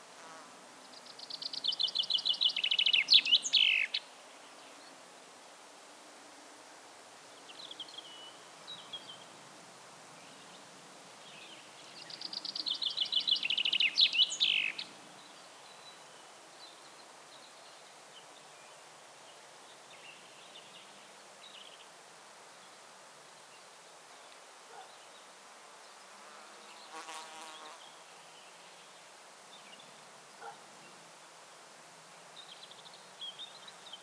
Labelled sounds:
Common Chaffinch (Fringilla coelebs)
- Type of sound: song